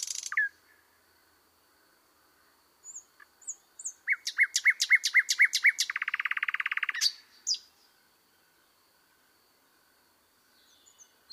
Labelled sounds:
Thrush Nightingale (Luscinia luscinia)
- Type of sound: song